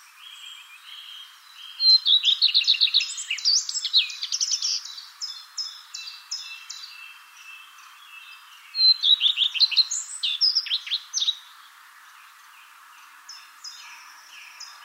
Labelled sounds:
Common Redstart (Phoenicurus phoenicurus)
- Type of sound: song